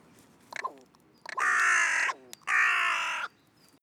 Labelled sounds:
Carrion Crow (Corvus corone)
- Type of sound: alarm call, call, clucking
- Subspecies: corone
- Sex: female, male
- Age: adult
- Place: Jardin des Plantes (near Paris), Arrondissement de Paris, Île-de-France, France
- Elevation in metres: 30
- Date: 2020-01-03 11:30
- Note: Bonded pair in territorial display: male cawing, female clucking. Distance: <2m Equipment: Tascam DR-100mkIII + Sennheiser ME66/K6 + Rycote Super Softie Edits: none